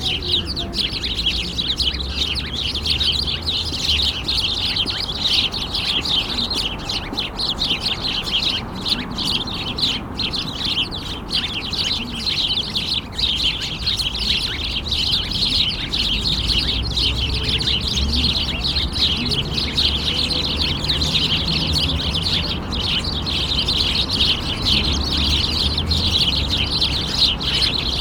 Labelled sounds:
House Sparrow (Passer domesticus)
- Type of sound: choral singing